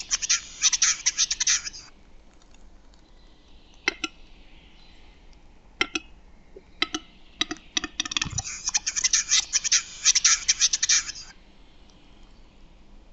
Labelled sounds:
Western Capercaillie (Tetrao urogallus)